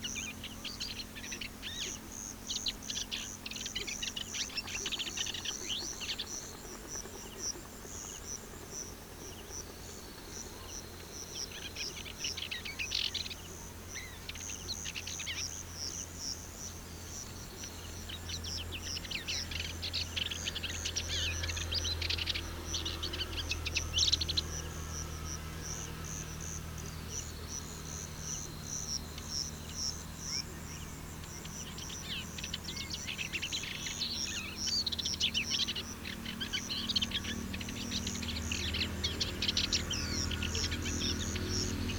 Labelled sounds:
Booted Warbler (Iduna caligata)
- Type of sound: song